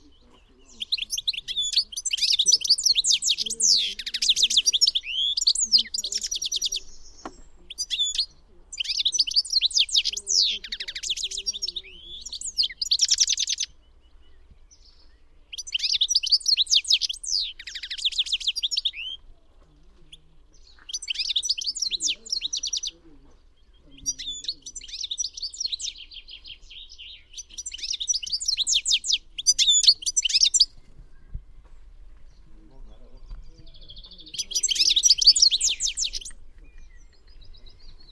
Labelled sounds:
European Goldfinch (Carduelis carduelis)
- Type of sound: song
- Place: Jönköping, Jönköpings län, Sweden
- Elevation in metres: 150
- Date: 2022-05-08 09:00